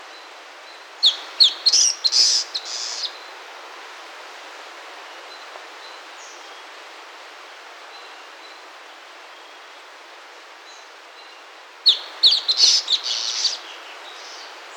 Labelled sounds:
Streak-headed Antbird (Drymophila striaticeps)
- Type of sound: song
- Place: Cabañas San Isidro, Cosanga, Quijos, Napo, Ecuador
- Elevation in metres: 2100
- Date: 2002-11-17 00:00